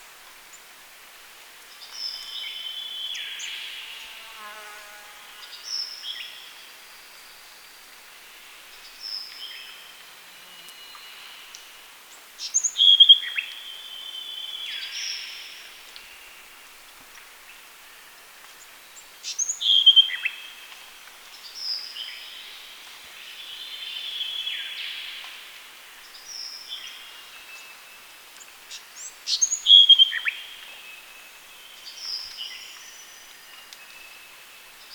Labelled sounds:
Brown Thornbill (Acanthiza pusilla)
- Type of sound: song